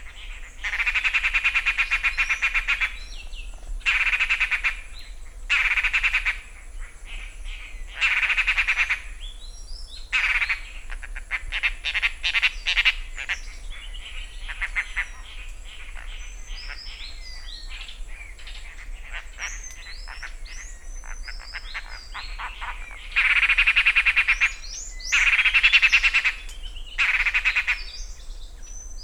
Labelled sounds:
Broad-billed Roller (Eurystomus glaucurus)
- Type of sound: song